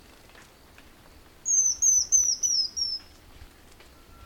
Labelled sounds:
Pin-tailed Manakin (Ilicura militaris)
- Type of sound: song
- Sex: female
- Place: Santo André, Santo André, State of São Paulo, Brazil
- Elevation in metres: 900
- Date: 2022-09-23 08:00